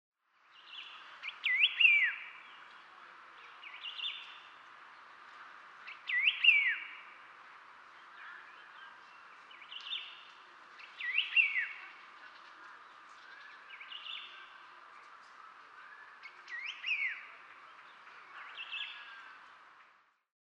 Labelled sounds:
Brown-cheeked Laughingthrush (Trochalopteron henrici)
- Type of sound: song
- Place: Summer Palace park, Lhasa, China
- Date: 2019-07-23 10:30